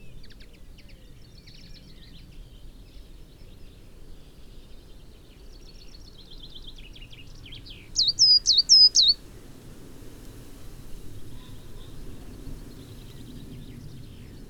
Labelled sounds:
Coal Tit (Periparus ater)
- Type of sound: song